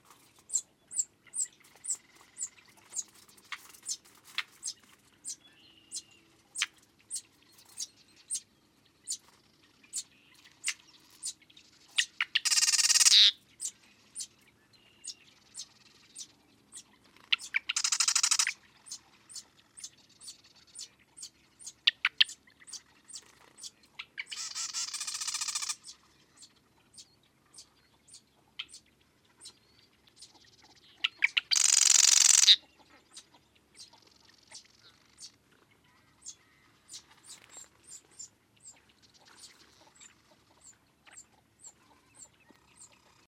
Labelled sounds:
Marsh Wren (Cistothorus palustris)
- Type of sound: song